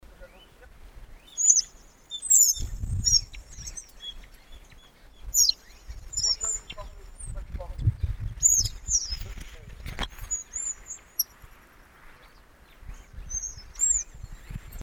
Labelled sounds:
Tristan Thrush (Turdus eremita)
- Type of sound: song
- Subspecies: procax
- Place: Nightingale Island, United Kingdom
- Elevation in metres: 190
- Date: 2016-04-10 10:00